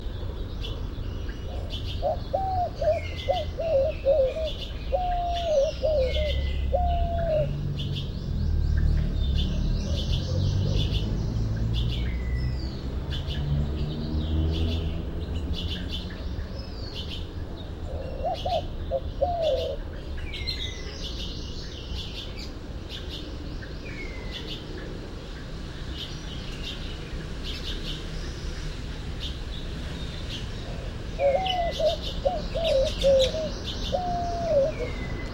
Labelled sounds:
White-winged Dove (Zenaida asiatica)
- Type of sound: song
- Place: MEX, Oax, oaxaca Jardin Botanico, Mexico
- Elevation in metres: 1600
- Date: 2015-06-29 09:00